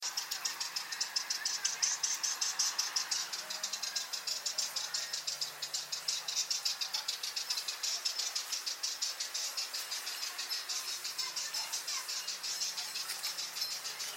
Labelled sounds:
Eurasian Blackcap (Sylvia atricapilla)
- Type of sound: alarm call
- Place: Praia Dona Ana (near Lagos), Faro, Portugal
- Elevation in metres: 0
- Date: 2022-08-17 17:00